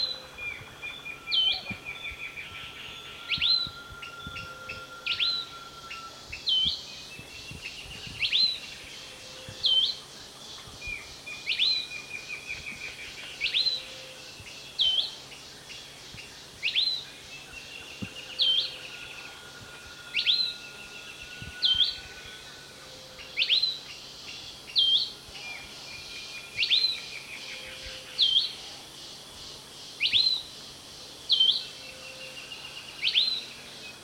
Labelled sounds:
Amazonian Scrub Flycatcher (Sublegatus obscurior)
- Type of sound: song